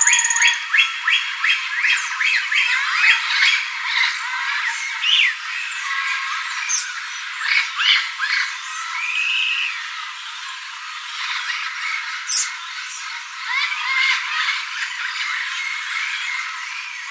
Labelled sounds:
Olivaceous Piculet (Picumnus olivaceus)
- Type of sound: song